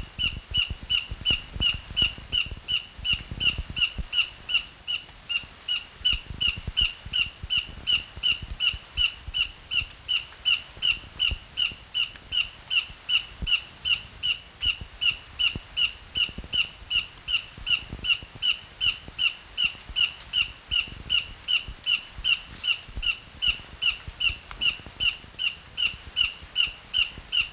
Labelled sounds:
Choco Tapaculo (Scytalopus chocoensis)
- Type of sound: song